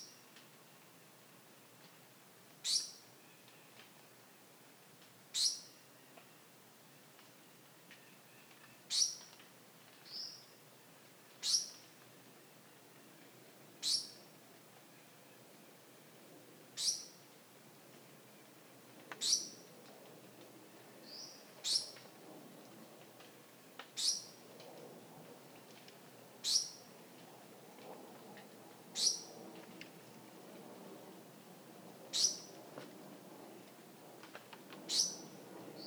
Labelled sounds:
Black-cheeked Gnateater (Conopophaga melanops)
- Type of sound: song